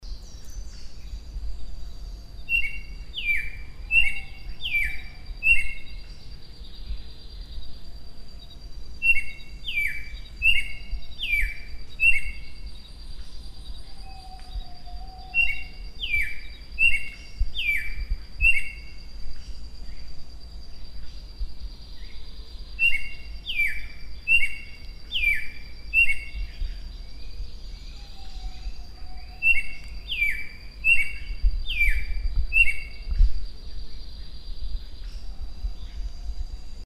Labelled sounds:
Red-crowned Ant Tanager (Habia rubica)
- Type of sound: Breeding song
- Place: Sítio do Cervo, Miracatú-SP, Brazil
- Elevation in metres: 50
- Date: 2008-12-08 07:00
- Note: Song repeated for several minutes from canopy before flying and continuing nearby